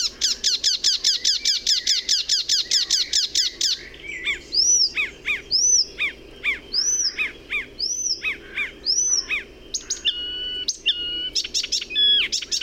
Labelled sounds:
Icterine Warbler (Hippolais icterina)
- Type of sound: song